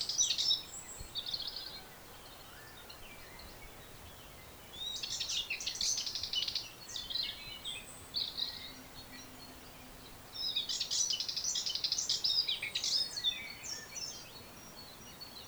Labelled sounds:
Eastern Subalpine Warbler (Curruca cantillans)
- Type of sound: song